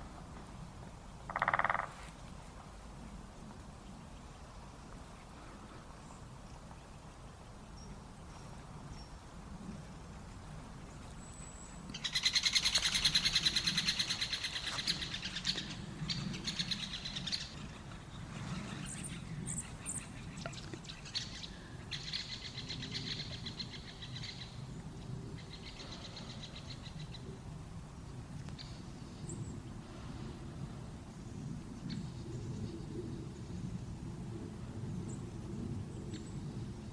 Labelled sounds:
Great Spotted Woodpecker (Dendrocopos major)